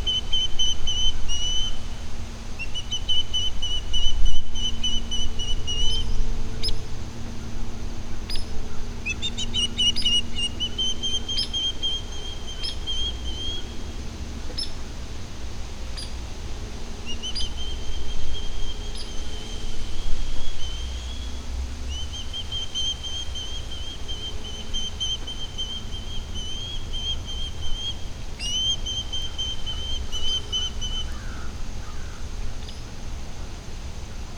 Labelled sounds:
Western Osprey (Pandion haliaetus)
- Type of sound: call